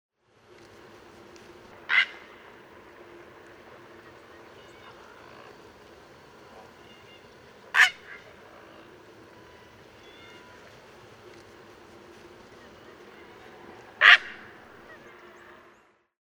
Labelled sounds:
Great Blue Heron (Ardea herodias)
- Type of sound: flight call
- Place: Viera Wetlands, Florida, United States
- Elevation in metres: 10
- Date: 2013-12-30 07:57
- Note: one Great Blue Heron engaged in an aggressive territorial chase flight against another, chased from around a potential nest site